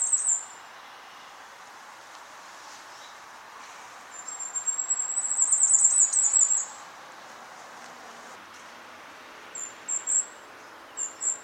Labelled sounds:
Common Firecrest (Regulus ignicapilla)